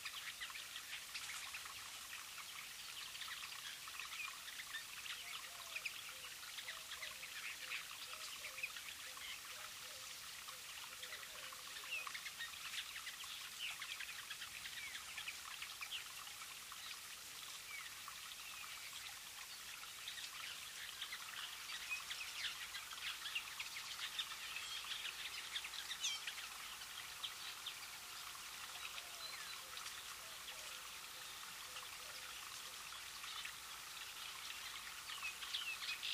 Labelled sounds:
Common Linnet (Linaria cannabina)